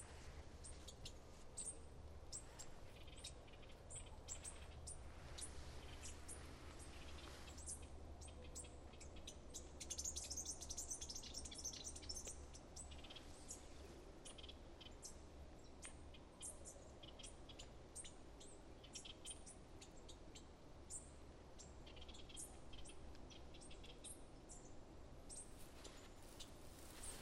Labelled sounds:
Scarlet-bellied Mountain Tanager (Anisognathus igniventris)